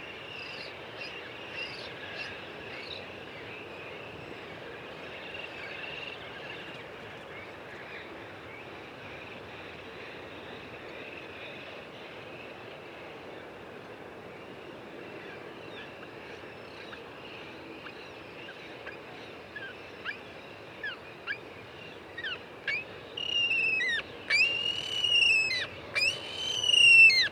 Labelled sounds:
Cassin's Auklet (Ptychoramphus aleuticus)
- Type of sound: song